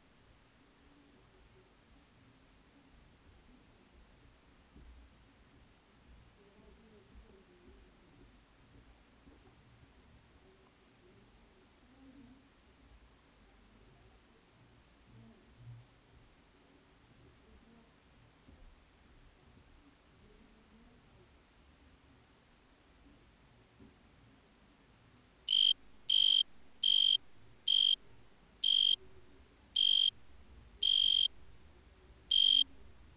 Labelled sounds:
Tree Cricket (Oecanthus pellucens)
- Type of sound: calling song